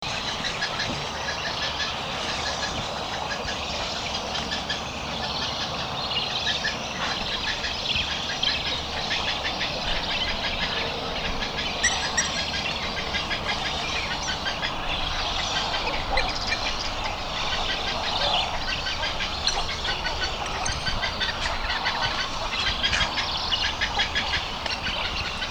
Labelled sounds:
Black-headed Heron (Ardea melanocephala)
- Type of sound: begging call
- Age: nestling
- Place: Rooidam, Ferreria road, Free State, South Africa
- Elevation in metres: 1400
- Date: 2020-11-07 06:30
- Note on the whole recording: Nestlings at heronry